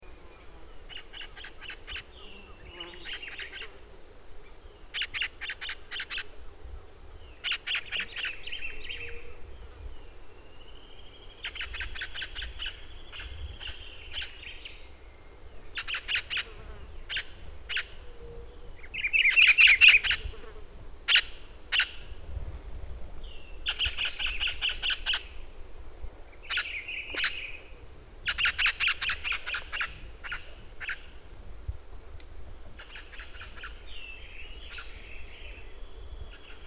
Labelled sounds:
Scaly-headed Parrot (Pionus maximiliani)
- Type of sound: call, song
- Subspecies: melanoblepharus
- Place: Forestal Belga (Cruce Caballero), San Pedro, Misiones, Argentina
- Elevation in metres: 420
- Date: 2019-10-12 10:00
- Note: BLL523-16 "AVES ARGENTINAS/AOP Inventario Fauna"